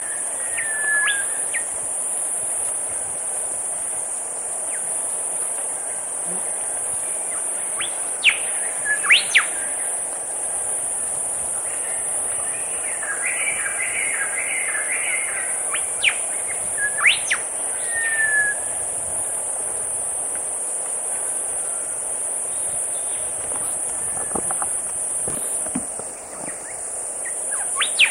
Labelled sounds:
Mangrove Golden Whistler (Pachycephala melanura)
- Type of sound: song
- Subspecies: spinicaudus
- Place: Puriri Island, Freeport, Papua, Indonesia
- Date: 2002-04-20 09:20